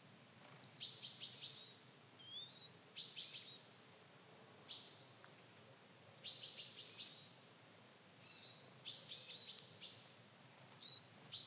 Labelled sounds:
Common Chaffinch (Fringilla coelebs)
- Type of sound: call